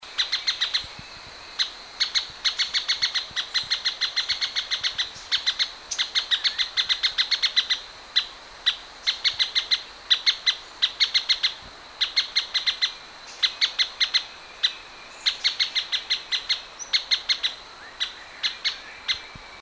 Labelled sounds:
Striated Softtail (Thripophaga macroura)
- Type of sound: call
- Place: Boa Nova, Wet Forest, state of Bahia, Brazil
- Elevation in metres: 750
- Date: 2008-04-05 15:40